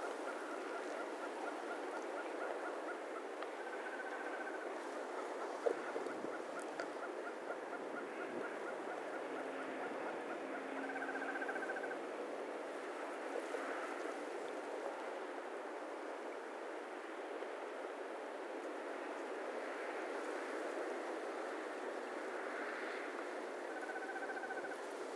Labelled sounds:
Utcubamba Tapaculo (Scytalopus intermedius)